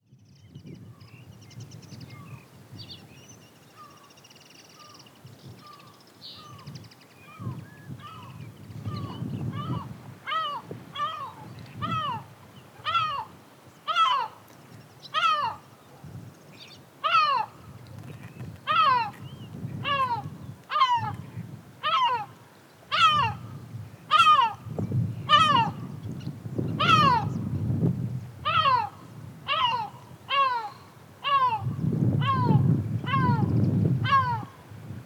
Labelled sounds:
Yellow-legged Gull (Larus michahellis)
- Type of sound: flight call
- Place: Luz de Tavira, Tavira, Faro, Portugal
- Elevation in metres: 0
- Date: 2021-04-16 13:52